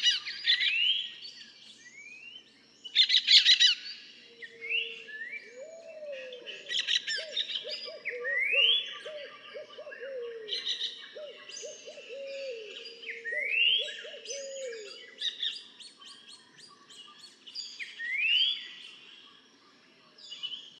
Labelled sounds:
Cinnamon-bellied Saltator (Saltator grandis)